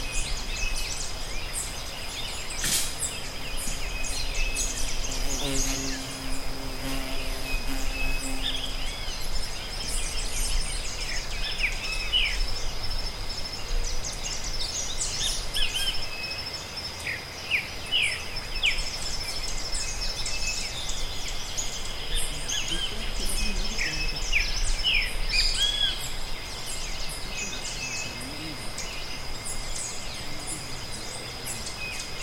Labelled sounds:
Striped Cuckoo (Tapera naevia)
- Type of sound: song
- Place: Guaduas, Cundinamarca, Colombia
- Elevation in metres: 1400
- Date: 2017-02-12 06:00
- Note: One male was heard on forest edge of older secondary forest at understory. Recording distance was 10 meters